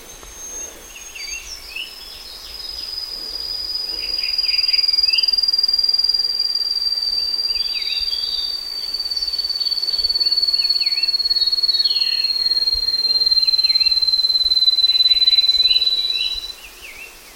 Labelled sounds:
Yellow-bellied Bush Warbler (Horornis acanthizoides)
- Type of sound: song
- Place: Foping Nature Reserve, Qinling Mountains, Shaanxi, China
- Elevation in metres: 1600
- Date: 2015-05-26 09:30